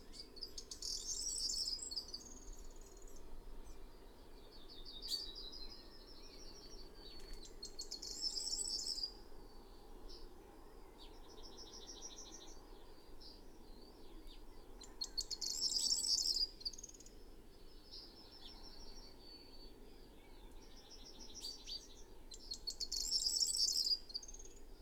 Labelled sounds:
Corn Bunting (Emberiza calandra)
- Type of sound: song